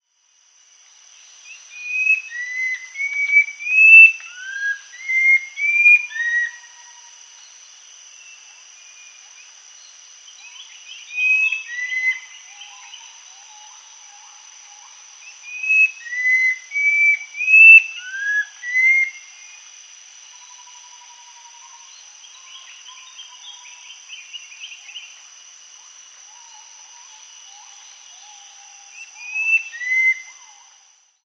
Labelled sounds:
Rufous-crowned Babbler (Malacopteron magnum)
- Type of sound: song
- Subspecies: magnum
- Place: Mersing (near Jementah), Johor, Malaysia
- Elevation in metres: 50
- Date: 2017-06-25 08:00